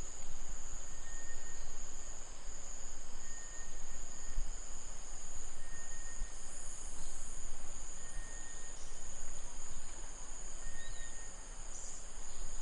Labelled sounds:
Cinereous Tinamou (Crypturellus cinereus)
- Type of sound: song